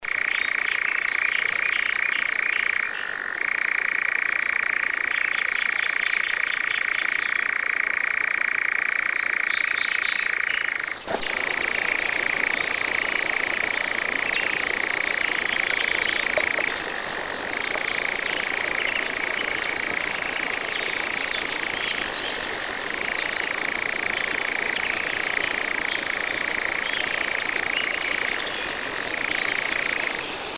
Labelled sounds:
European Nightjar (Caprimulgus europaeus)
- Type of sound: song
- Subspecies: europaeus
- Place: Domaine du Rey, Lignairolles, France
- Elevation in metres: 225
- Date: 2008-05-19
- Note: Same bird in both cuts last part farther away, then pasted together